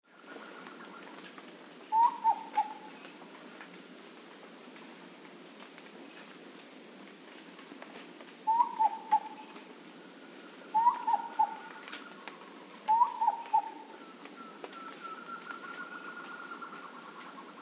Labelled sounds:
Dusky Pigeon (Patagioenas goodsoni)
- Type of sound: song
- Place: El Valle-Utría National Park Trail, Colombia
- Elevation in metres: 30
- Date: 2017-01-29 09:22